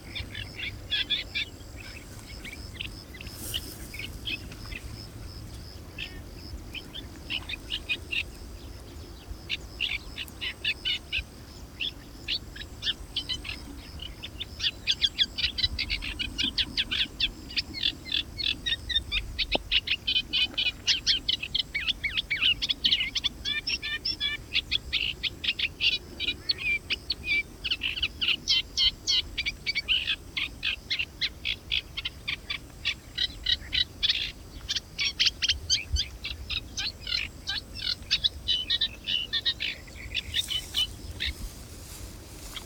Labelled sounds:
Eurasian Reed Warbler (Acrocephalus scirpaceus)
- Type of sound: song